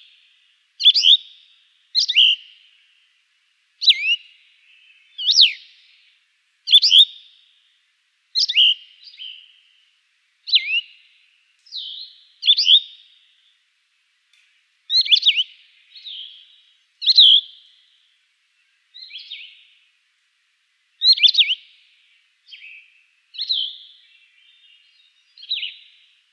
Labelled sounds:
Cassin's Vireo (Vireo cassinii)
- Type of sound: song